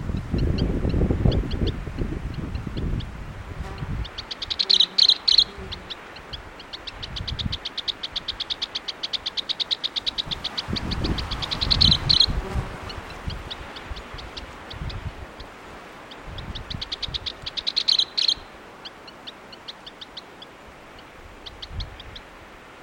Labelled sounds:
Patagonian Forest Earthcreeper (Upucerthia saturatior)
- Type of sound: alarm call